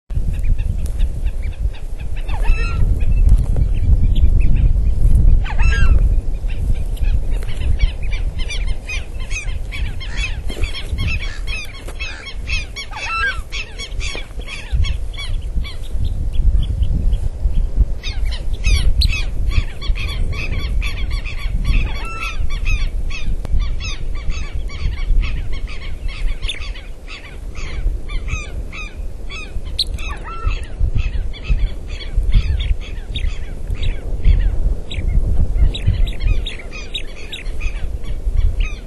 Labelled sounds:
Collared Plover (Charadrius collaris)
- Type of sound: song
- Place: Colonia Itapebí - Salto, Uruguay
- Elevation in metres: 110
- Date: 2015-08-25 10:00